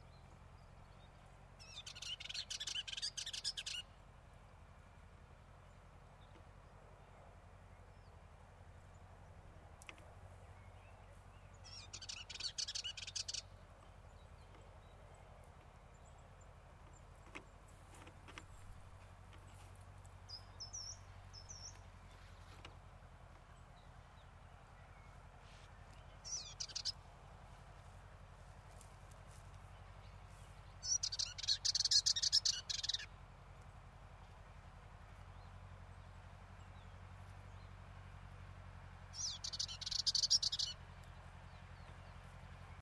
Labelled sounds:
Sardinian Warbler (Curruca melanocephala)
- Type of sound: song